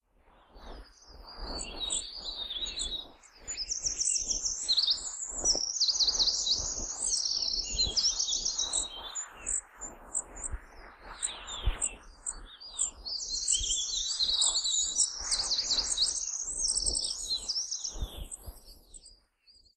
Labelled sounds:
Crested Tit-warbler (Leptopoecile elegans)
- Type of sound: call
- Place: Bei Zha Forest Reserve, Qinghai, China
- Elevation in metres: 4000
- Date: 2013-06-21 08:30
- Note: Shrill, high-pitched notes appears a little fainter than the tits and wrens, part of mixed flock